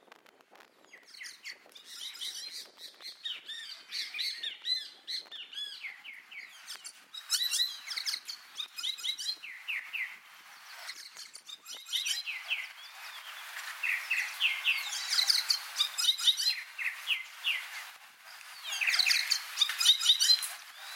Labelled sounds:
Great Kiskadee (Pitangus sulphuratus)
- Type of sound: song
- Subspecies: sulphuratus
- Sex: female, male
- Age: adult
- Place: Trinidad (near Saint Helena), Tunapuna/Piarco Regional Corporation, Trinidad & Tobago
- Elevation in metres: 20
- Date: 2020-01-19 13:00
- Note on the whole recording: Two pairs of adults perched on separate small trees. Calls from all four individuals as one or more arrived or departed